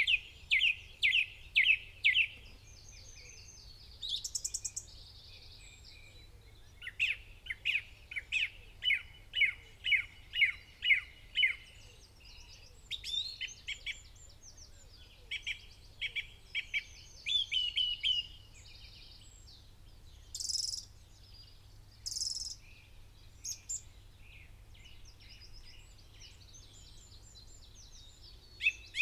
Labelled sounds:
Song Thrush (Turdus philomelos)
- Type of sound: song